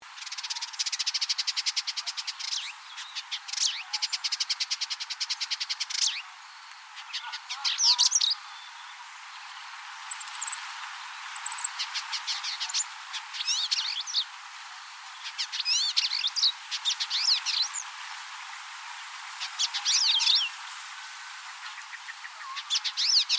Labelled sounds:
Zambezi Indigobird (Vidua codringtoni)
- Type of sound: imitation, song
- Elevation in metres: 616
- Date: 2008-05-18 10:50
- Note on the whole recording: V. codringtoni song with mimicry of Hypargos niveoguttatus (Peter's Twinspot)